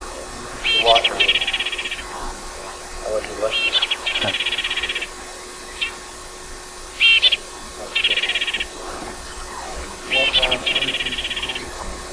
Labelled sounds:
Chinese White-browed Rosefinch (Carpodacus dubius)
- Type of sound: call, song
- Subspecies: deserticolor
- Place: Haixi, Qinghai, China
- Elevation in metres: 3300
- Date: 2014-07-03 09:30